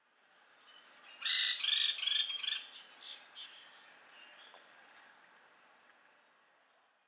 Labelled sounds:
African Grey Woodpecker (Dendropicos goertae)
- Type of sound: call
- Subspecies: goertae
- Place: Le Firdou, Kolda, Casamance, Senegal
- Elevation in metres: 10
- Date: 2019-05-16 07:00